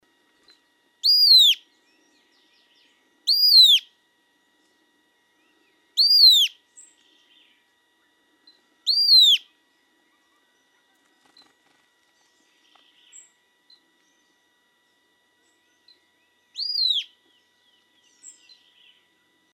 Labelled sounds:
Stripe-backed Antbird (Myrmorchilus strigilatus)
- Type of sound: call
- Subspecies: strigilatus
- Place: Boa Nova, BA - dry forest, Brazil
- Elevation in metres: 740
- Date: 2002-07-25 06:36
- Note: Bushes in open area at edge of dry forest